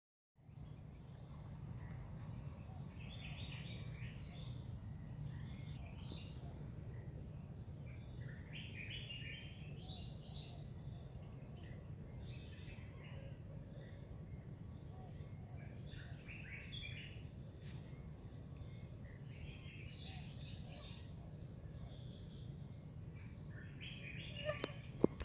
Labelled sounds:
Olive-winged Bulbul (Pycnonotus plumosus)
- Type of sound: song
- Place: Sumatra, Kabupaten Pelalawan, Riau, Indonesia
- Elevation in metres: 30
- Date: 2020-06-17 17:00